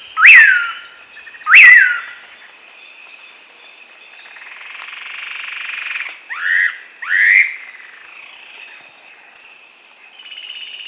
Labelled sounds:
Cryptic Treehunter (Cichlocolaptes mazarbarnetti)
- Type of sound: dawn song